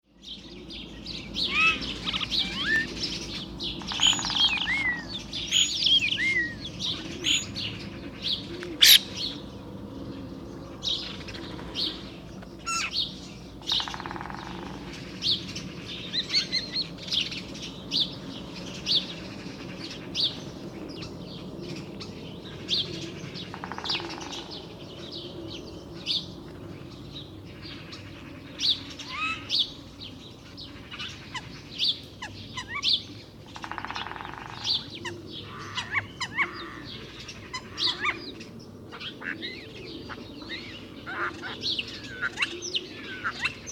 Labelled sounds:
Common Starling (Sturnus vulgaris)
- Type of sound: song
- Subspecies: purpurascens
- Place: Doğubeyazıt, Ağrı Province, Turkey
- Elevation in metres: 1600
- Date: 2007-05-27 06:00